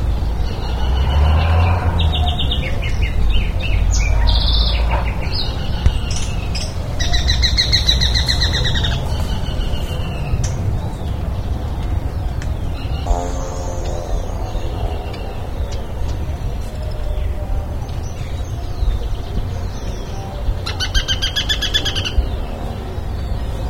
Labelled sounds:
Silvery-throated Spinetail (Synallaxis subpudica)
- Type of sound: song